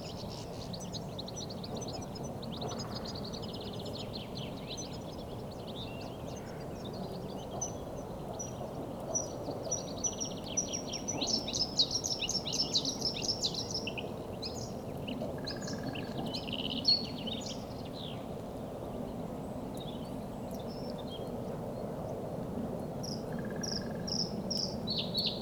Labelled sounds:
Bluethroat (Luscinia svecica)
- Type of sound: song